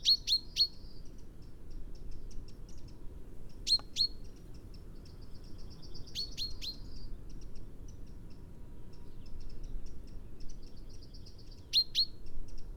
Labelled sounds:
Common Chaffinch (Fringilla coelebs)